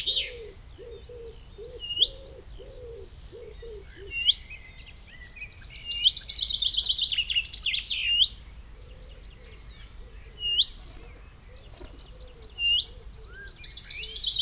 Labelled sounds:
Willow Warbler (Phylloscopus trochilus)